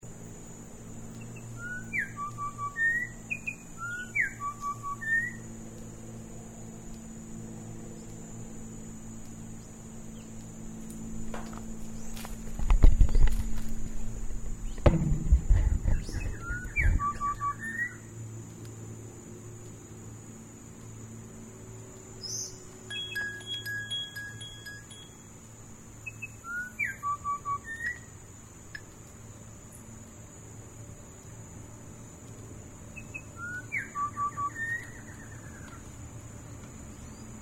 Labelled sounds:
Antioquia Wren (Thryophilus sernai)
- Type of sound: song
- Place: Km 3 via Bolombolo - Concordia, Cauca Valley, Antioquia, Colombia
- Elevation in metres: 820
- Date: 2011-08-04 15:00
- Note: Mobile phone noise, sorry!